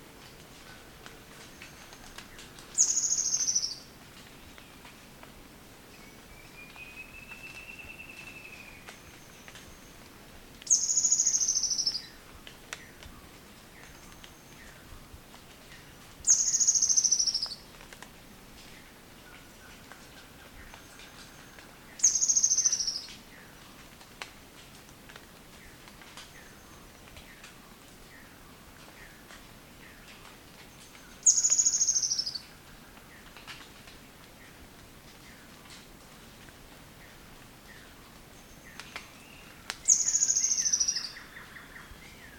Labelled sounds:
Ornate Stipplethroat (Epinecrophylla ornata)
- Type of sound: song